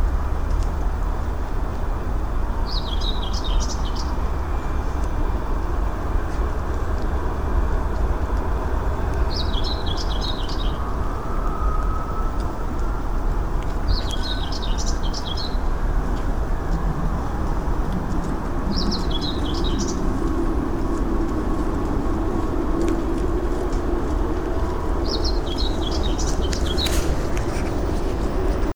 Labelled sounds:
Common Whitethroat (Curruca communis)
- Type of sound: song